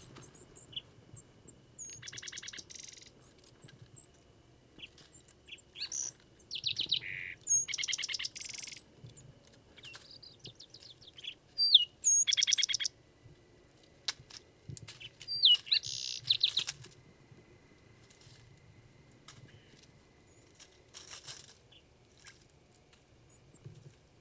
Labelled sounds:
Green-tailed Towhee (Pipilo chlorurus)
- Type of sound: song